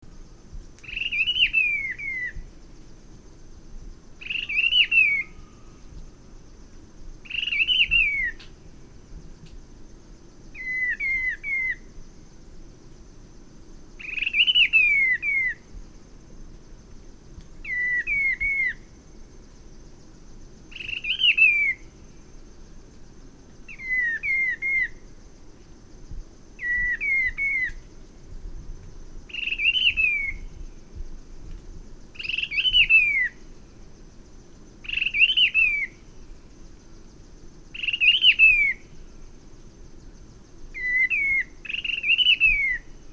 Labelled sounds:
Streak-throated Barwing (Actinodura waldeni)
- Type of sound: song
- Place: Yingkiong, Arunachal Pradesh, India
- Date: 2006-03-24